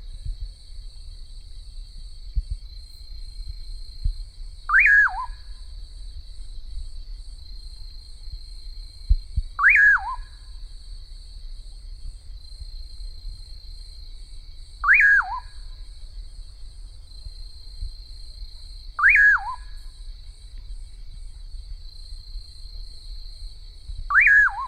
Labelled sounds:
Pauraque (Nyctidromus albicollis)
- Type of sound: song